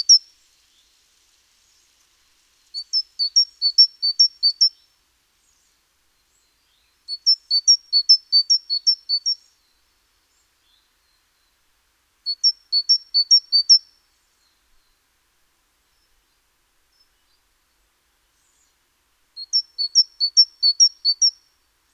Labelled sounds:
Great Tit (Parus major)
- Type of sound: song